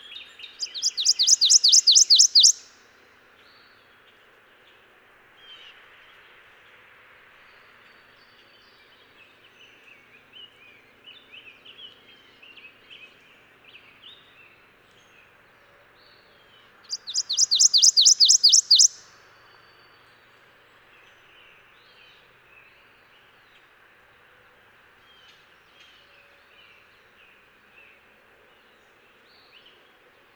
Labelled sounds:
Prothonotary Warbler (Protonotaria citrea)
- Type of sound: song